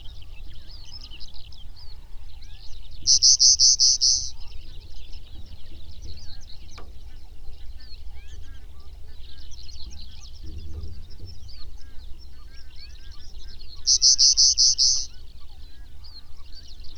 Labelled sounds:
Pallas's Reed Bunting (Emberiza pallasi)
- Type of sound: song
- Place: Högönö-Taranaiin-Hüree, Rashaant, Bulgan, Mongolia
- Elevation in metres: 1300
- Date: 2023-06-02 06:03